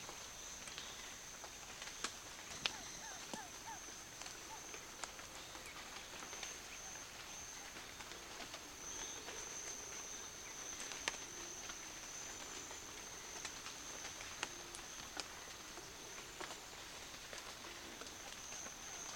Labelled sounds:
Salvin's Curassow (Mitu salvini)
- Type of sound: call